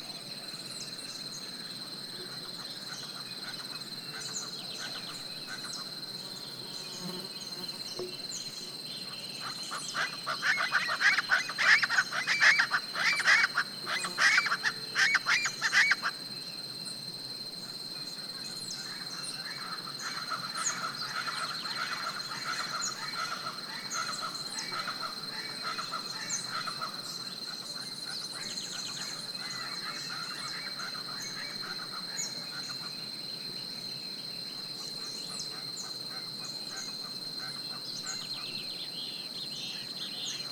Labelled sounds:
East Brazilian Chachalaca (Ortalis araucuan)
- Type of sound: call